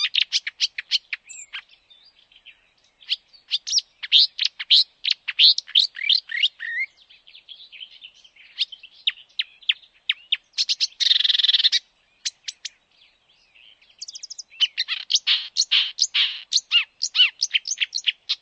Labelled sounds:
Marsh Warbler (Acrocephalus palustris)